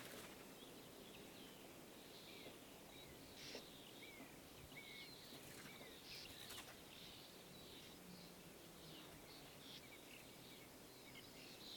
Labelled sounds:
Sand Martin (Riparia riparia)